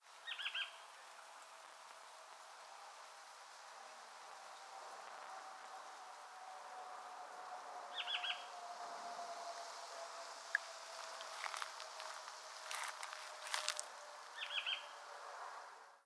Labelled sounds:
Eurasian Golden Oriole (Oriolus oriolus)
- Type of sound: call
- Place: Fréjus, Var, Provence-Alpes-Côte d'Azur, France
- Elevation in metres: 10
- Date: 2021-08-06 08:45
- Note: High pass filter was used. Habitat was typical Provence forest; not sure what kind of trees it were. The bird seemed to be high up in the canopy. Heard it on one more day in the same week. There were Eurasian Golden Orioles in the same area, but not heard at the same time. BirdNET sais Eurasian Golden Oriole, but I did not find a match on XC. Please advice. Is this correct?